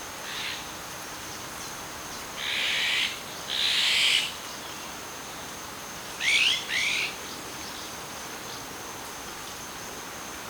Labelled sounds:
Iberian Magpie (Cyanopica cooki)
- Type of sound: call